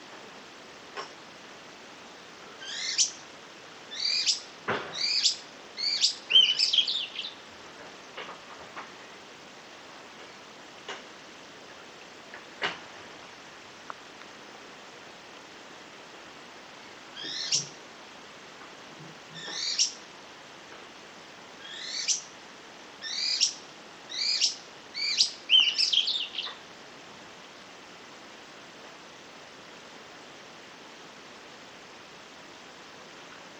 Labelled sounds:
Baird's Flycatcher (Myiodynastes bairdii)
- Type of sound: song
- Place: Chaparri Lodge, Lambayeque, Peru
- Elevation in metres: 550
- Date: 2013-08-06 00:00
- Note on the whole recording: These three songs were the last of the day just at dusk before it flew off for the night. Recorded right at the lodge